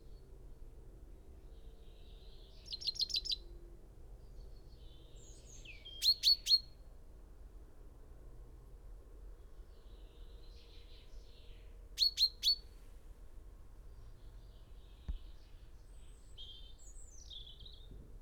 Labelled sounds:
Common Chaffinch (Fringilla coelebs)